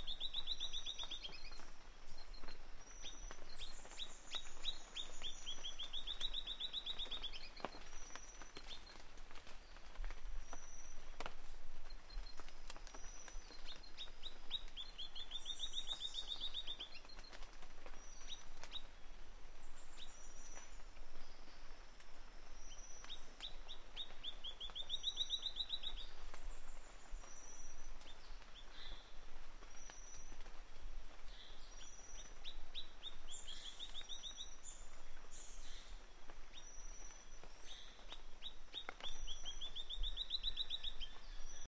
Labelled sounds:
Scaly-throated Leaftosser (Sclerurus guatemalensis)
- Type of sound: song